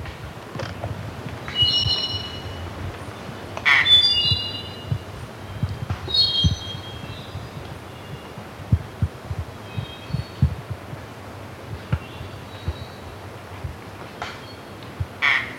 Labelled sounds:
Golden-winged Manakin (Masius chrysopterus)